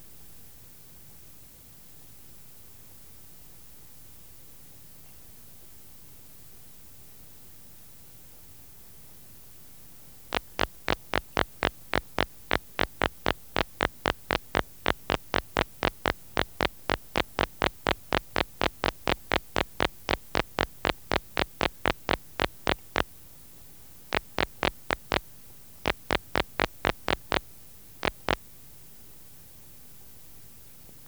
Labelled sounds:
Poecilimon izmirensis
- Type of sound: calling song